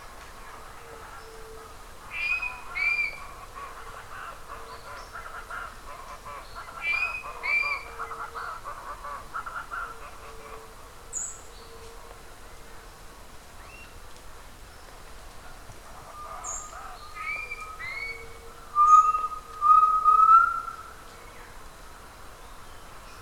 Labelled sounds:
Undulated Tinamou (Crypturellus undulatus)
- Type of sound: song